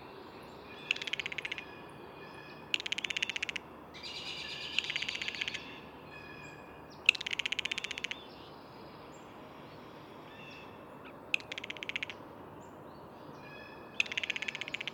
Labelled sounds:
Blue Jay (Cyanocitta cristata)
- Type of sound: call